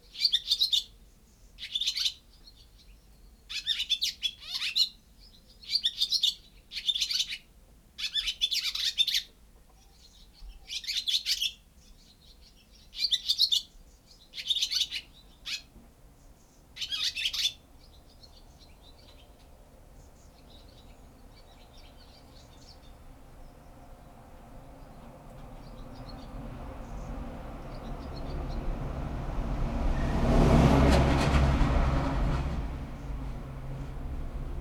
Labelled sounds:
Barn Swallow (Hirundo rustica)
- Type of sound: song